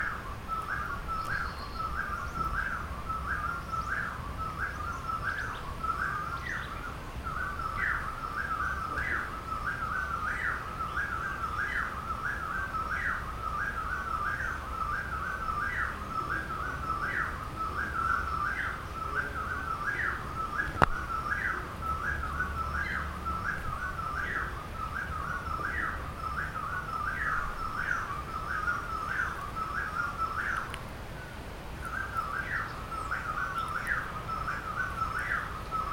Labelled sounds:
Spotted Wood Quail (Odontophorus guttatus)
- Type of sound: song
- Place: El Toucanet Lodge, Costa Rica
- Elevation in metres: 2000
- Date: 2022-04-05 17:00